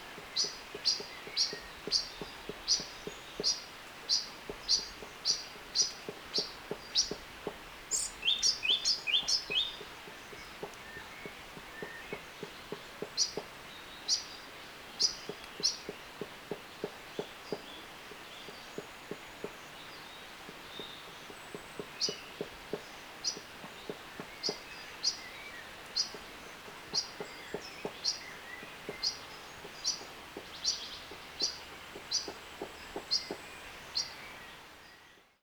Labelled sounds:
Atlas Pied Flycatcher (Ficedula speculigera)